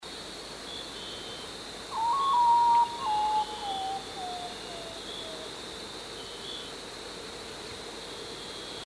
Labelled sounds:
Common Potoo (Nyctibius griseus)
- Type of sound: song
- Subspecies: griseus
- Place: Napo: km 11.6 Narupa-Loreto road, Ecuador
- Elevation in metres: 1350
- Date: 2004-07-10 05:25